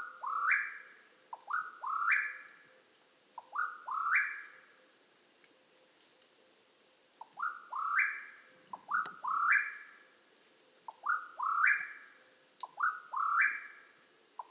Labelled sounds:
Mexican Whip-poor-will (Antrostomus arizonae)